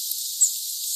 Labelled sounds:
Olive-backed Pipit (Anthus hodgsoni)
- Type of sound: flight call
- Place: Arrondissement de Brest (near Ushant), Finistere, Brittany, France
- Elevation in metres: 20
- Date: 2020-10-10 17:00
- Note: Recorded with my phone as I didn't had the time to set my recorder on the end of his call. Used a high-pass filter+normalise